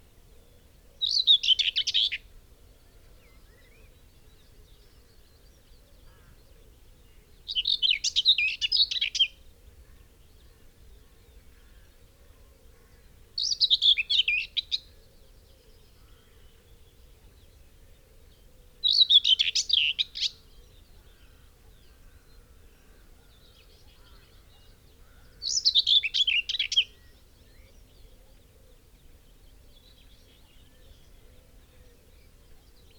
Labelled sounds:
Common Whitethroat (Curruca communis)
- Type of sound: song